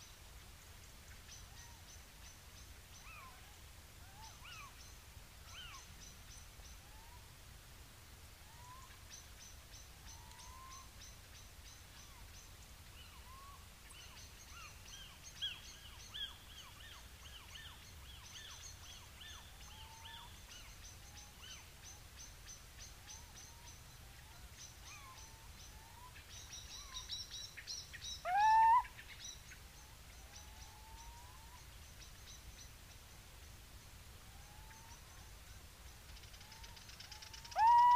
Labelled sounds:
Little Owl (Athene noctua)